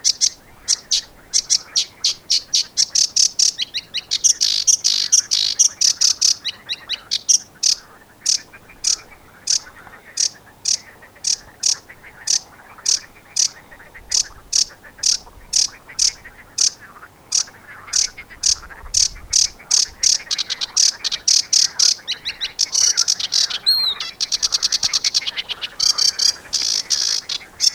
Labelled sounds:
Sedge Warbler (Acrocephalus schoenobaenus)
- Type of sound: song